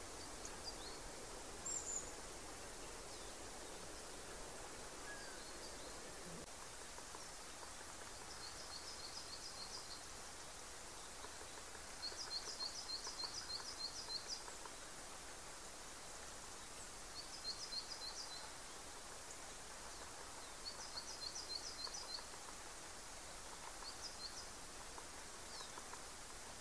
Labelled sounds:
Coal Tit (Periparus ater)